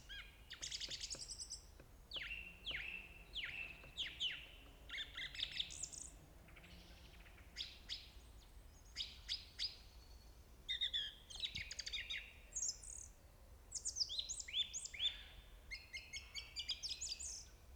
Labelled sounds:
Song Thrush (Turdus philomelos)
- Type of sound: song